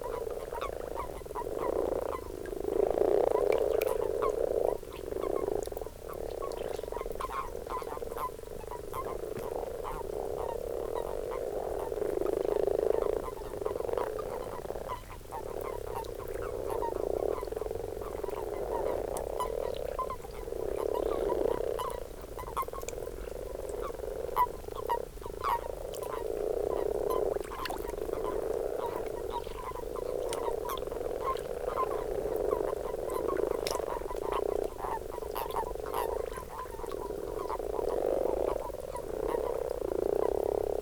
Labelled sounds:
Common Frog (Rana temporaria)
- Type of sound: advertisement call